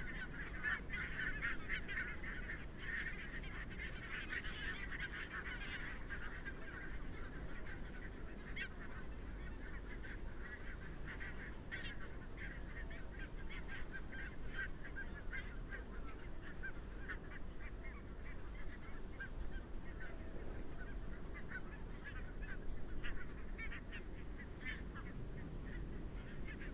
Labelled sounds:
Barnacle Goose (Branta leucopsis)